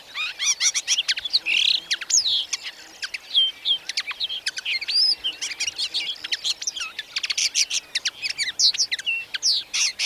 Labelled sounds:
Common Linnet (Linaria cannabina)
- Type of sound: song